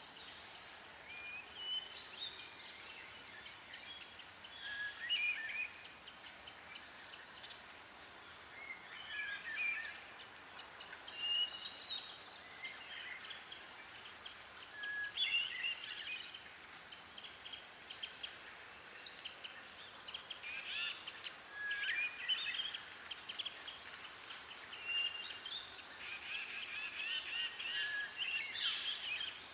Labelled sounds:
Hermit Thrush (Catharus guttatus)